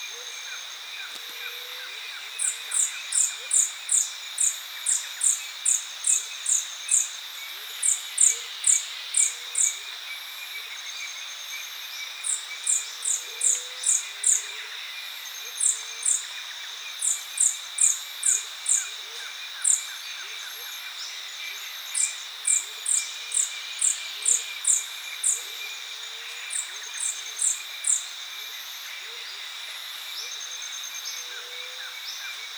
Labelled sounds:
Sapphire-spangled Emerald (Chionomesa lactea)
- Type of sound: song